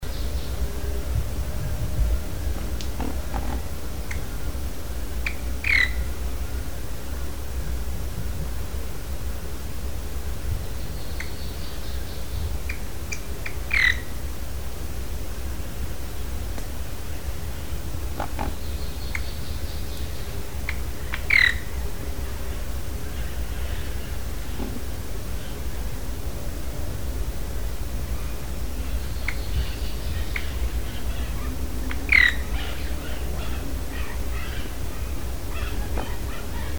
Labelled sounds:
Buff-cheeked Tody-Flycatcher (Poecilotriccus senex)
- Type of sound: song
- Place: Taquaras, Rondonia, Brazil
- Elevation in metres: 200
- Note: Response to playback. Whirring wing noise, calls and song